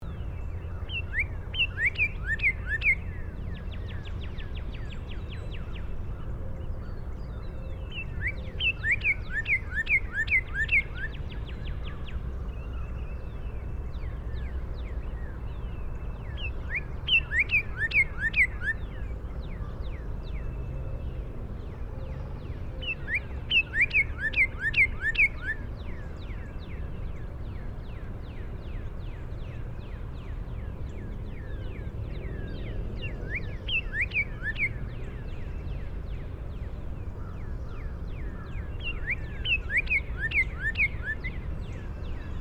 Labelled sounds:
Northern Cardinal (Cardinalis cardinalis)
- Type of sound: song
- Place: Marshall, Saline County, Missouri, United States
- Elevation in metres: 220
- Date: 2015-03-10 08:00
- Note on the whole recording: No modification. The bird was in scrub-shrub hedgerow. This common North American bird is amazing. The female also sings, albeit less